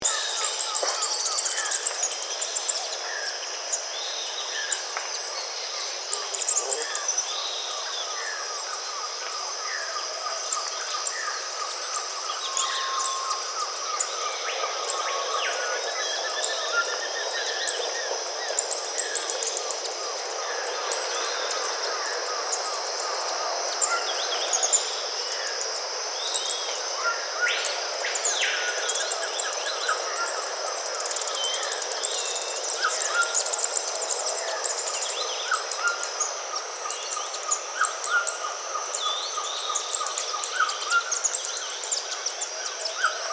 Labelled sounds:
Opal-rumped Tanager (Tangara velia)
- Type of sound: call
- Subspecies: iridina
- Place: Yasuní Research Station, Parque Nacional Yasuní, Orellana, Ecuador
- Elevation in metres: 280
- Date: 2008-01-08 17:00